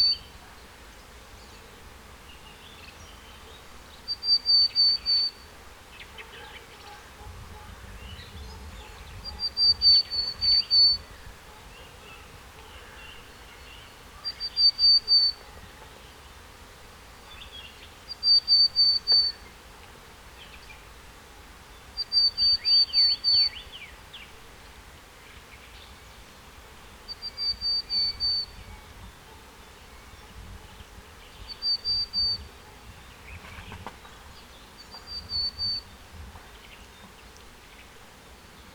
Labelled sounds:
Willow Tit (Poecile montanus)
- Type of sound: aggression